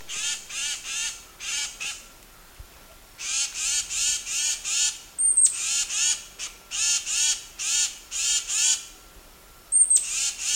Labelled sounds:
Tufted Titmouse (Baeolophus bicolor)
- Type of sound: call
- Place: Coon Creek, Tallapoosa County, Alabama, United States
- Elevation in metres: 120
- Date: 2016-09-04 07:00